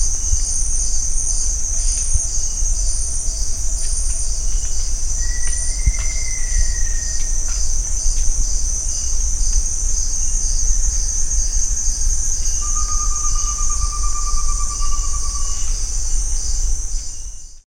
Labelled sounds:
Amazonian Pygmy Owl (Glaucidium hardyi)
- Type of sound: song